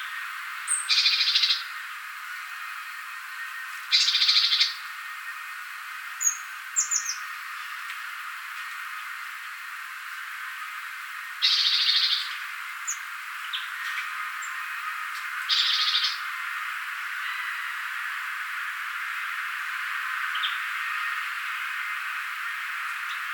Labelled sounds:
Great Tit (Parus major)